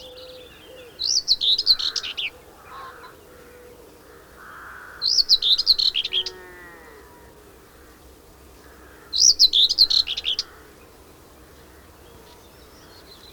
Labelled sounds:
Common Whitethroat (Curruca communis)
- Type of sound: song
- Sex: male
- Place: Newark and Sherwood District (near Walesby), Nottinghamshire, England, United Kingdom
- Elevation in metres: 50
- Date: 1992-05-24
- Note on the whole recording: Whitethroat song ... not filtered ... parabolic ... downloaded in mono ... background noise